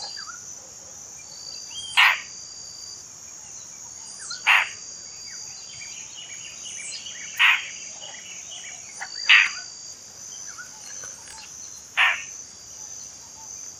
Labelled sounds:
Henna-capped Foliage-gleaner (Clibanornis rectirostris)
- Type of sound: alarm call